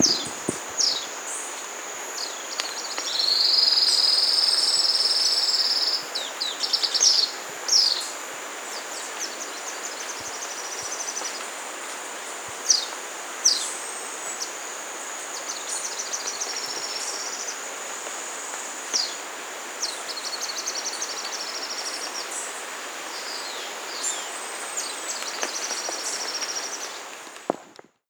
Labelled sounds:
Foothill Elaenia (Myiopagis olallai)
- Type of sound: call
- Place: Reserva Natural La Isla Escondida, Orito, Putumayo, Colombia
- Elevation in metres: 850
- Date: 2020-12-11 08:00